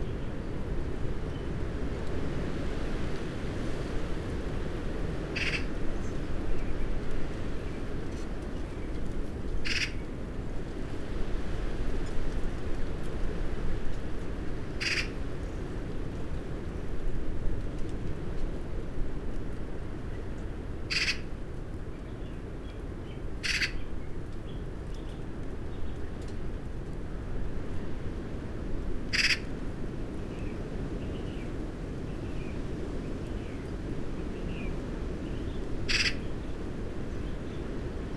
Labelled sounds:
Eurasian Magpie (Pica pica)
- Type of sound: call